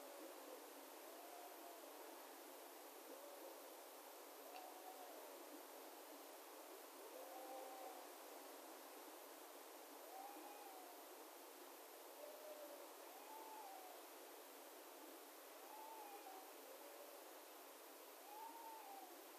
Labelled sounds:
Tawny Owl (Strix aluco)
- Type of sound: subsong
- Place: Bobingen / Schwettinger -in Bayern, Germany
- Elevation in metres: 516
- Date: 2018-09-17